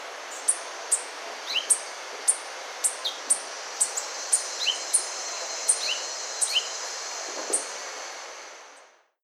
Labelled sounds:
Purple Honeycreeper (Cyanerpes caeruleus)
- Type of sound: call
- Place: Rio Claro reserve, San Francisco, Antioquia, Colombia
- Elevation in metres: 320
- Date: 2018-07-10 11:30